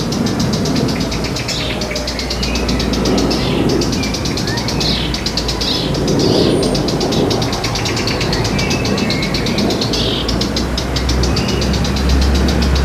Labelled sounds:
Eurasian Blackcap (Sylvia atricapilla)
- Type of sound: alarm call